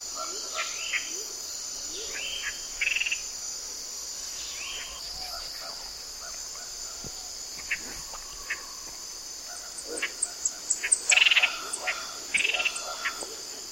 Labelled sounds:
Halmahera Cuckooshrike (Edolisoma parvulum)
- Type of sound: call
- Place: Buli Road, East Halmahera, North Maluku, Indonesia
- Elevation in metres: 550
- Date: 2014-09-19 08:30